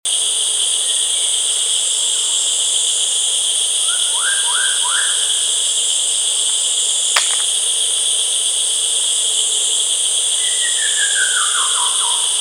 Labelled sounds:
Andaman Shama (Copsychus albiventris)
- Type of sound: song
- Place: Chidiya Tapu (KM2), South Andaman, Andaman and Nicobar Islands, India
- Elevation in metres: 80
- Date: 2015-01-01 06:30